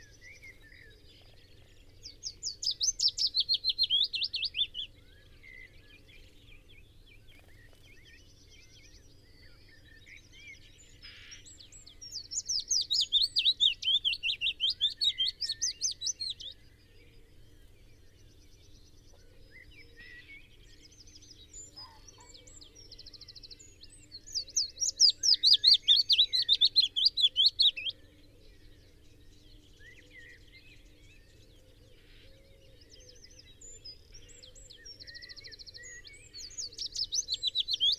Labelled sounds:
Willow Warbler (Phylloscopus trochilus)
- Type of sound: song
- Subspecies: trochilus
- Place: Ryedale District, (near Helperthorpe), North Yorkshire, England, United Kingdom
- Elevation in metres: 80
- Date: 2019-06-02 04:42